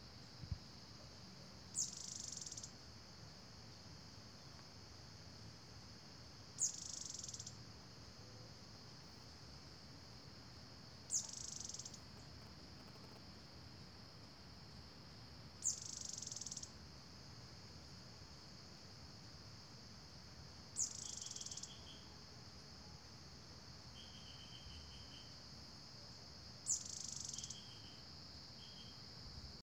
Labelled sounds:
Cinnamon Flycatcher (Pyrrhomyias cinnamomeus)
- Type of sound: song